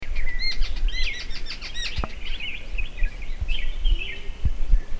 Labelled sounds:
Jungle Babbler (Argya striata)
- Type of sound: call
- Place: Pofali, Maharashtra, India
- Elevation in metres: 130
- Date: 2013-02-18 18:30